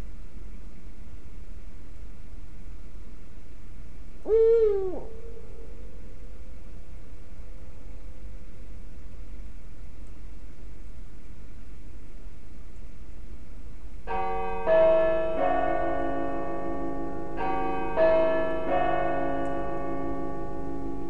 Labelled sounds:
Eurasian Eagle-Owl (Bubo bubo)
- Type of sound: song